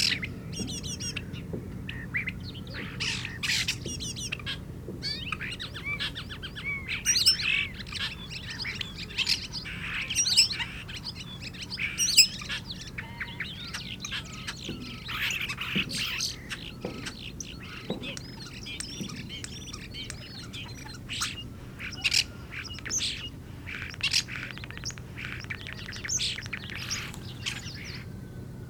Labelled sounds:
Common Starling (Sturnus vulgaris)